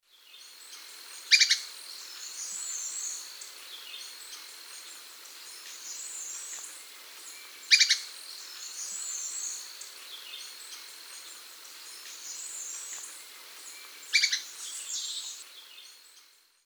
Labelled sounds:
Sulphur-bellied Tyrannulet (Mecocerculus minor)
- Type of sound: call, calls
- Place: Napo: 'Cabañas San Isidro', 1-2 km SW Cosanga, Ecuador
- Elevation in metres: 2050